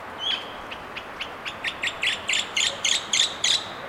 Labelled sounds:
Austral Pygmy Owl (Glaucidium nana)
- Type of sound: call
- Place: Cerro Nielol, Temuco, IX Region, Chile
- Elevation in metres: 105
- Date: 2012-08-12 20:30
- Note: Territorial call in response to playback